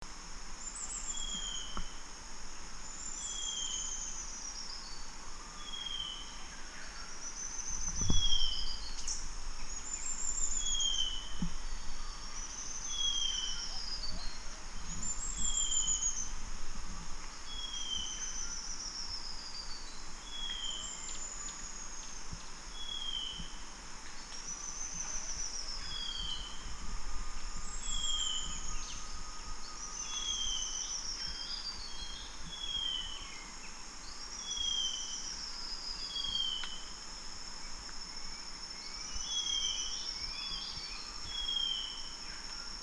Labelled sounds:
Rio Madeira Stipplethroat (Epinecrophylla amazonica)
- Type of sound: song
- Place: Ramal Seringal Cachoeira, Xapuri, Acre, Brazil
- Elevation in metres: 260
- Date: 2013-06-25 09:00